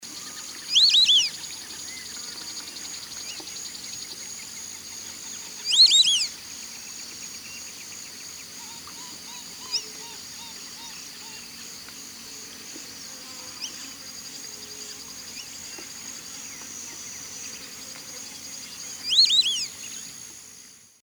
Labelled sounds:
White-faced Whistling Duck (Dendrocygna viduata)
- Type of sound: flight call
- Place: Pirapora, MG. Rio das Velhas, Brazil
- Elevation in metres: 480
- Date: 2002-02-11 19:25
- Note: Wetland near Rio das Velhas. Single bird flying above open water